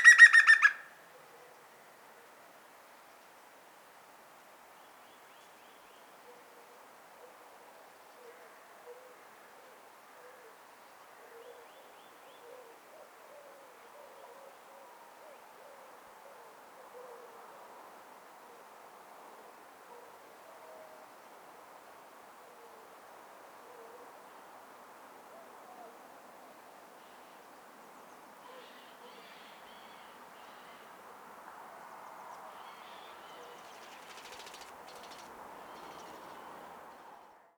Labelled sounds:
European Green Woodpecker (Picus viridis)
- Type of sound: song